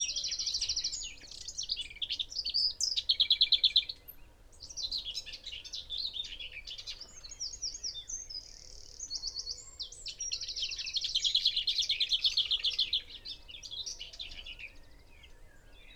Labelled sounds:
Lesser Whitethroat (Curruca curruca)
- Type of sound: song
- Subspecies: curruca
- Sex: male
- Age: adult
- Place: Ryedale District (near Helperthorpe), North Yorkshire, England, United Kingdom
- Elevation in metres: 80
- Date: 2023-05-14 05:44